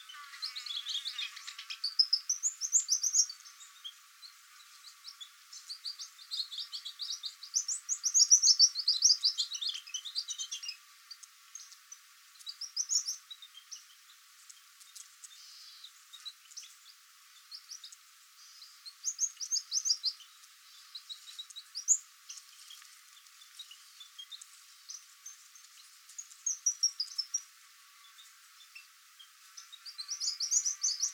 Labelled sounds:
Black-throated Sparrow (Amphispiza bilineata)
- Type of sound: call